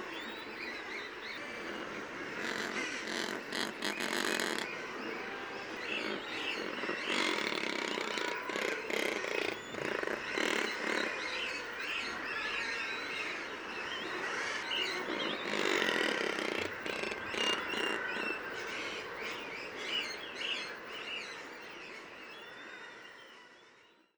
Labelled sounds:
Razorbill (Alca torda)
- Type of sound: call